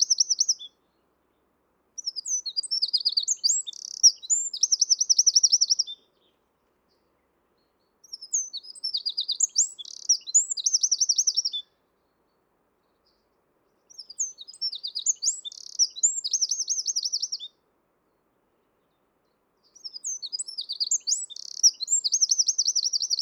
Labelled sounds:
Eurasian Wren (Troglodytes troglodytes)
- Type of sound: song